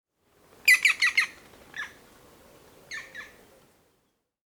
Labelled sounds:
European Green Woodpecker (Picus viridis)
- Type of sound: flight call
- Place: Saliès, Tarn, Occitanie, France
- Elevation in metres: 200
- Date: 2023-08-03 08:00
- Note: High-pass filtered. ls5 + internal mics